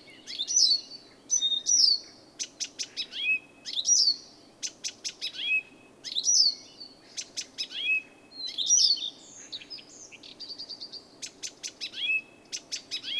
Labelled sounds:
Blyth's Reed Warbler (Acrocephalus dumetorum)